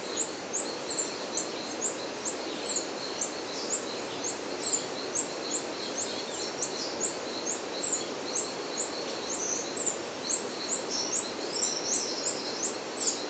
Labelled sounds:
Grey-chinned Hermit (Phaethornis griseogularis)
- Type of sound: song